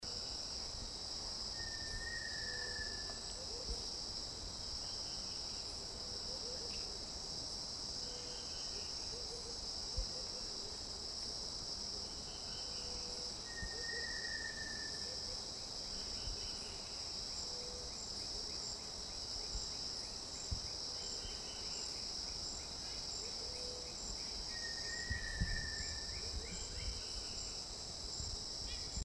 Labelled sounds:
Little Tinamou (Crypturellus soui)
- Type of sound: song
- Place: 30km SE San Lorenzo, Esmeraldas, Ecuador
- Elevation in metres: 120
- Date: 1997-07-24 06:00
- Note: Natural song of an unseen bird in moderately-disturbed tropical forest